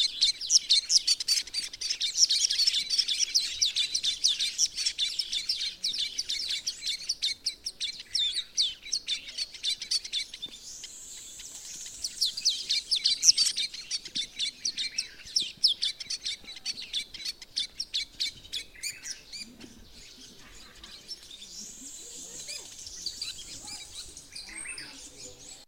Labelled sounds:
Vieillot's Black Weaver (Ploceus nigerrimus)
- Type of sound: song